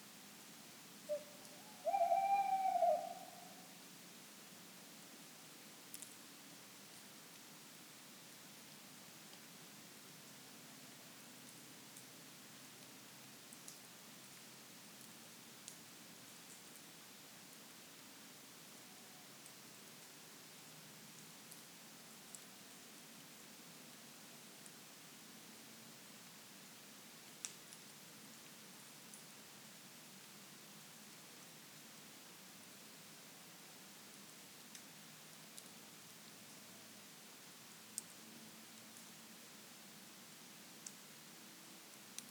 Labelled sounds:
Tawny Owl (Strix aluco)
- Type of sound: song